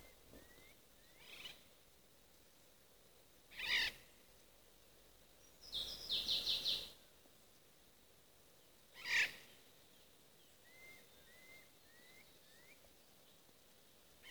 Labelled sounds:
Blue-winged Macaw (Primolius maracana)
- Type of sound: flight call
- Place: Poções, Bahia, Brazil
- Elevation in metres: 1000
- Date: 2016-10-27 07:30